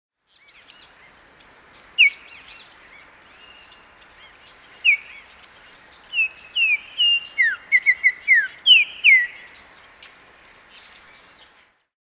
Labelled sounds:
Altamira Oriole (Icterus gularis)
- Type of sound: call, song
- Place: Santa Ana National Wildlife Refuge, Texas, United States
- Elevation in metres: 30
- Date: 2016-12-21 09:21